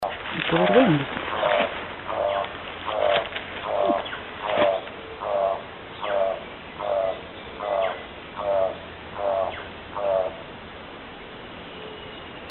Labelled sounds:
Spot-billed Toucanet (Selenidera maculirostris)
- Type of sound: song
- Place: Bio Reserva Karadya, General Manuel Belgrano, Misiónes, Argentina
- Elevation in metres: 300
- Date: 2018-10-22 08:30